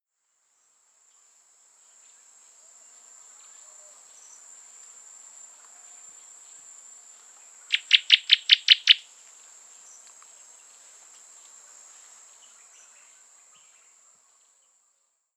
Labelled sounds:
Grey-backed Camaroptera (Camaroptera brevicaudata)
- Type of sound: song
- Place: Farasutu Forest, Gambia
- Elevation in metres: 10
- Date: 2018-10-20 11:36